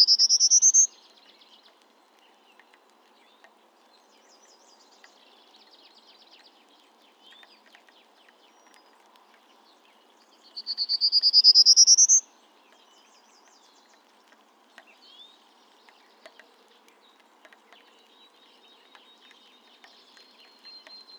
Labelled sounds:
Prairie Warbler (Setophaga discolor)
- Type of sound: song